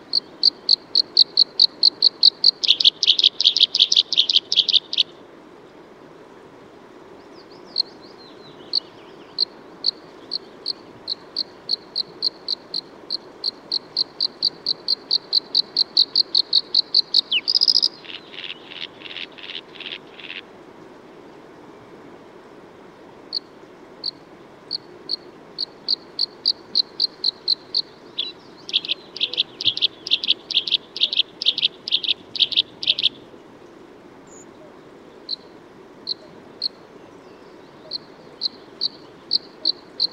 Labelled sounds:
Bluethroat (Luscinia svecica)
- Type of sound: song